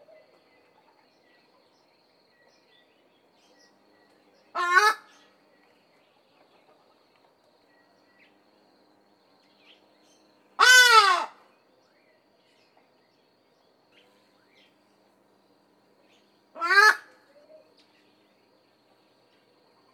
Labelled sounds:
Hadada Ibis (Bostrychia hagedash)
- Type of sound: dawn song